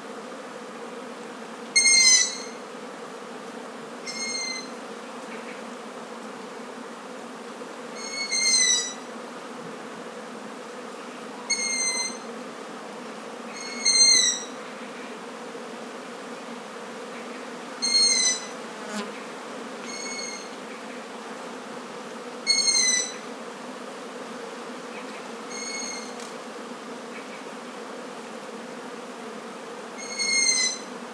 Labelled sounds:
Long-eared Owl (Asio otus)
- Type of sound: call